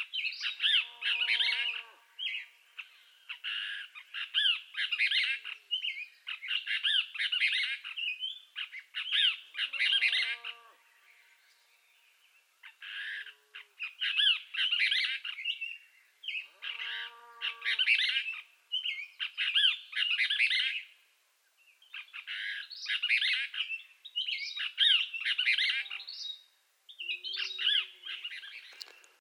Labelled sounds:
Cassin's Kingbird (Tyrannus vociferans)
- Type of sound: dawn song